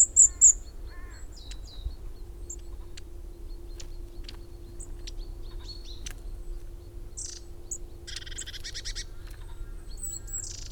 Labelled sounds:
Long-tailed Tit (Aegithalos caudatus)
- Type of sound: call